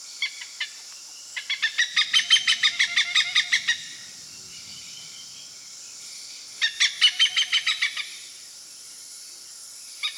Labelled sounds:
Oriental Pied Hornbill (Anthracoceros albirostris)
- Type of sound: call